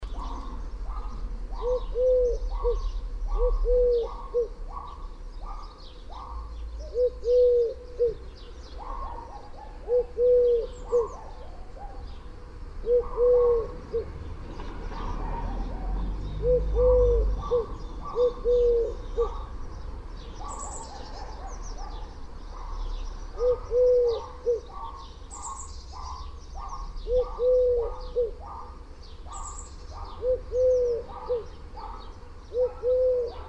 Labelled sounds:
Eurasian Collared Dove (Streptopelia decaocto)
- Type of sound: song
- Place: Rende (near Santo Stefano), Province of Cosenza, Calabria, Italy
- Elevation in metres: 320
- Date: 2012-07-19 10:12